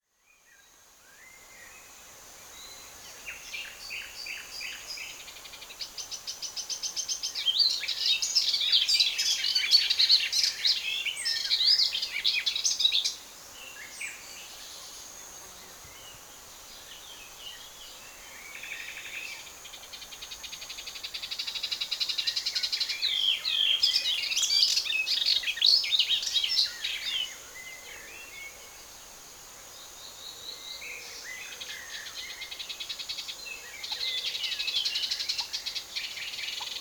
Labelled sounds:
Melodious Warbler (Hippolais polyglotta)
- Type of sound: song
- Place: Torano, TE, Italy
- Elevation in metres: 190
- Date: 2016-06-10 19:00
- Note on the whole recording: Singing in the shrubs near a pond